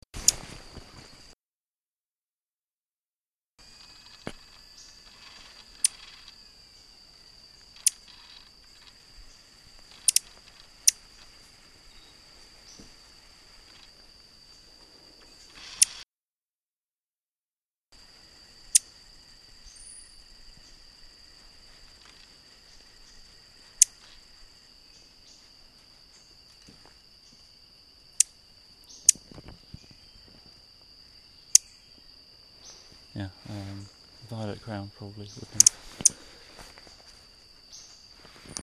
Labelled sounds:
Crowned Woodnymph (Thalurania colombica)
- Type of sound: call
- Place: Santa Cecilia, Serrania de San Lucas, Colombia
- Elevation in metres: 1550
- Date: 2010-01-08 07:30
- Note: Bird in hand. Calling this either of fannyi or colombica is rather arbitrary, as will be explored in a forthcoming paper